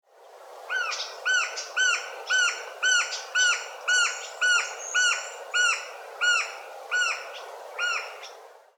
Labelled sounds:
Green-barred Woodpecker (Colaptes melanochloros)
- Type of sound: song
- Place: Curitiba, Paraná State, Brazil
- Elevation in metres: 934
- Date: 2010-06-24 10:21